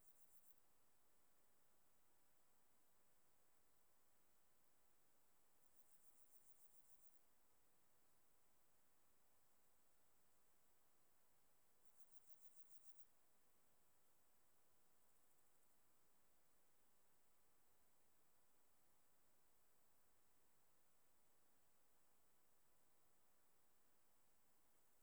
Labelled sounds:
Uhagon's Grasshopper (Omocestus uhagonii)
- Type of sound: calling song